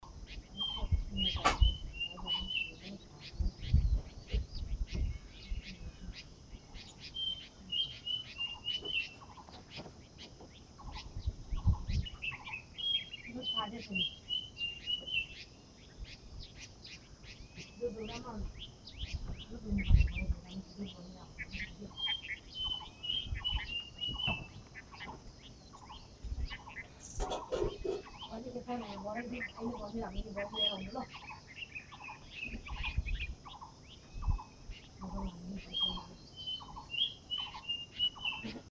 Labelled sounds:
Pale Blue Flycatcher (Cyornis unicolor)
- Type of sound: song
- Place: Tashiding, West Sikkim, India
- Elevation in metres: 1400
- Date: 2017-05-27 07:07